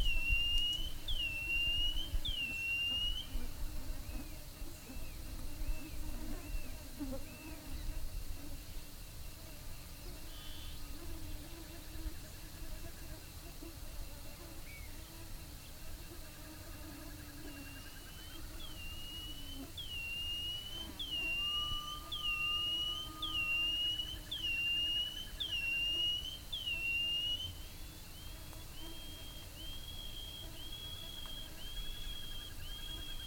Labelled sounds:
Banded Antbird (Dichrozona cincta)